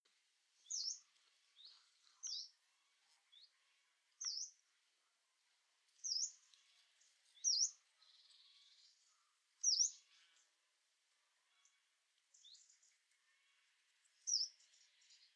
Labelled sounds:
Yellow-browed Warbler (Phylloscopus inornatus)
- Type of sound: call
- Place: Armorique Natural Regional Park (near Ouessant), Finistère, Bretagne, France
- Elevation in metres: 30
- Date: 2018-11-01 09:00